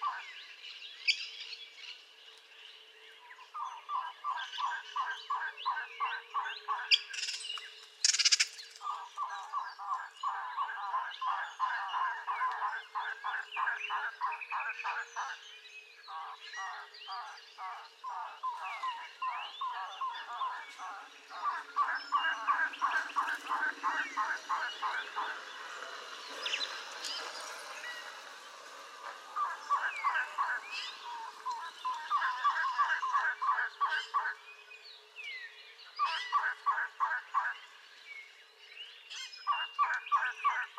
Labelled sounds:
Elegant Trogon (Trogon elegans)
- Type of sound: song